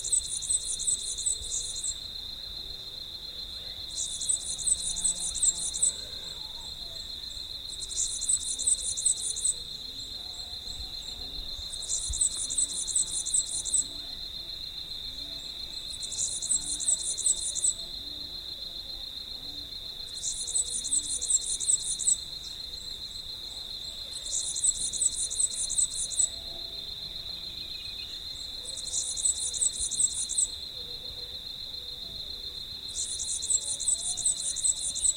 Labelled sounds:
Bananaquit (Coereba flaveola)
- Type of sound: song